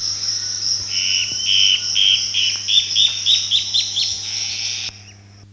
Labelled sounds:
Dusky-throated Antshrike (Thamnomanes ardesiacus)
- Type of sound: song
- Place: Cocha Cashu Biological Station, Manu National Park, Peru
- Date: 2001-09-30
- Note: two loudsongs. Habitat: Evergreen lowland forest, Flood plain forest. Ref: CC9B140